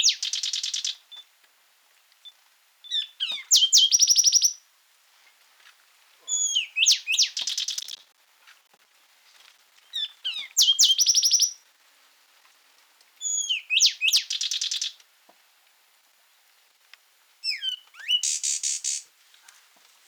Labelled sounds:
Zapata Wren (Ferminia cerverai)
- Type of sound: song